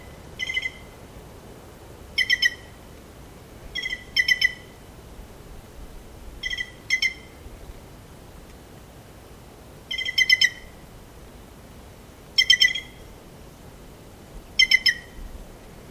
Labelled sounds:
White-naped Jay (Cyanocorax cyanopogon)
- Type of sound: song
- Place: Eliseu Martins - Piauí State, Brazil
- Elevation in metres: 260
- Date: 2012-10-09 07:30